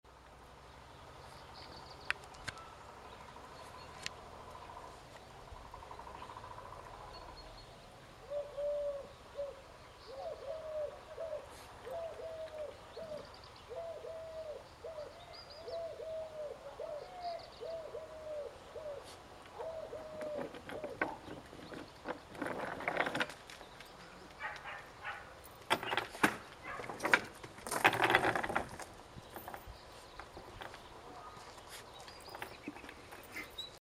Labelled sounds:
Eurasian Collared Dove (Streptopelia decaocto)
- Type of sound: song
- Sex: male
- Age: adult
- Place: Toky, Pidvolochys'kyi district, Ternopil's'ka oblast, Ukraine
- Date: 2020-04-10 19:32